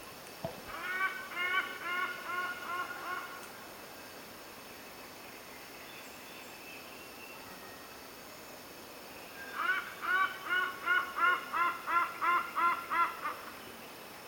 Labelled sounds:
Black-and-white-casqued Hornbill (Bycanistes subcylindricus)
- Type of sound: call
- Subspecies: subquadratus
- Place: Kakamega Forest, Kenya
- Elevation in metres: 1600
- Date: 2023-04-11 16:00